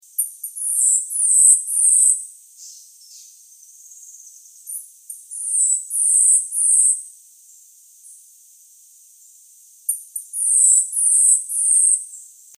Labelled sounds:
Pectoral Sparrow (Arremon taciturnus)
- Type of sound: song
- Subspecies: taciturnus
- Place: La Escalera, Bolívar, Venezuela
- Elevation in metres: 1400
- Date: 2009-03-21